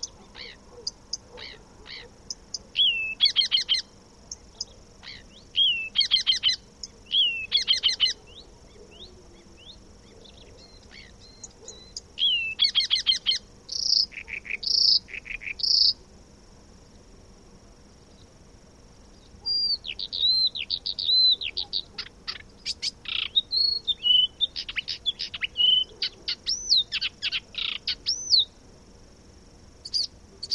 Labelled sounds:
Blyth's Reed Warbler (Acrocephalus dumetorum)
- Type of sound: song